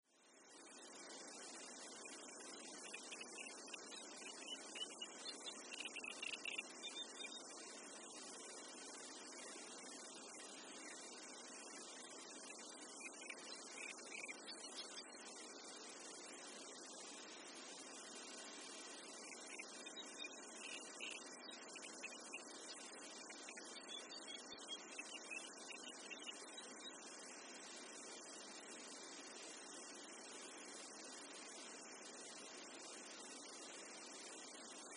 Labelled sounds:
Great Reed Warbler (Acrocephalus arundinaceus)
- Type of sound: song
- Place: Stolinski rajon, Brest Region, Belarus
- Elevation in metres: 120
- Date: 2018-05-02 11:00